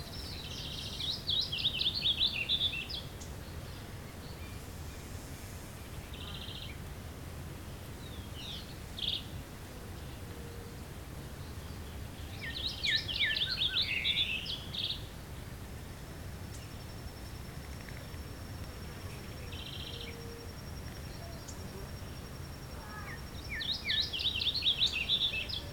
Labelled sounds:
Southern Yellowthroat (Geothlypis velata)
- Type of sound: song